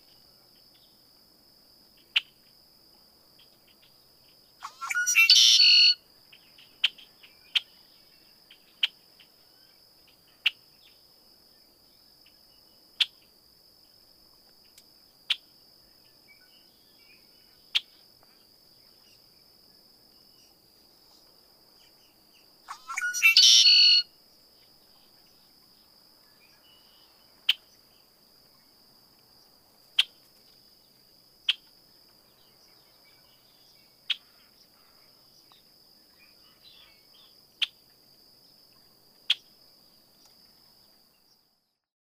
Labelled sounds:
Red-winged Blackbird (Agelaius phoeniceus)